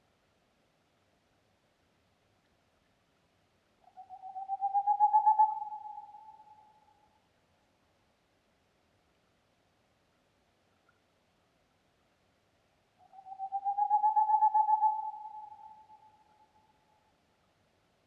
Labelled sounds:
Boreal Owl (Aegolius funereus)
- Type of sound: song